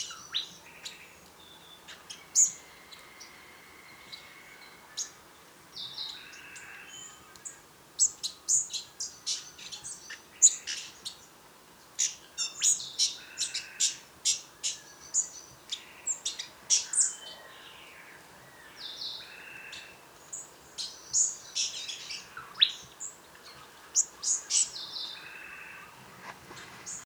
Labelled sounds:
Tasmanian Thornbill (Acanthiza ewingii)
- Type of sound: call